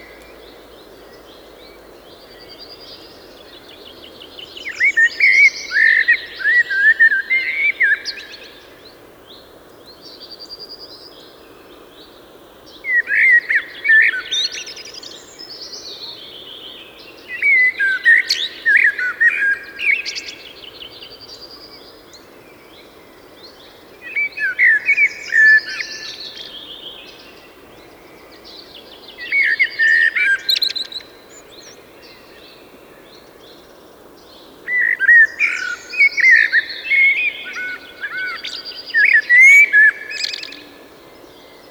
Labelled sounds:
Common Blackbird (Turdus merula)
- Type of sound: song